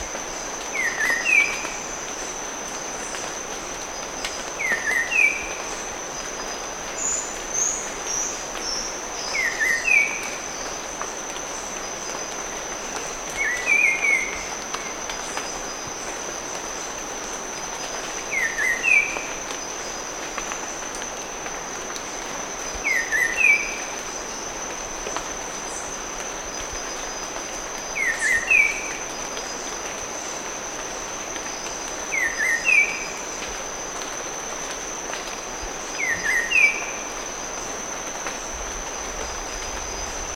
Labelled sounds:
Slate-colored Grosbeak (Saltator grossus)
- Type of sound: song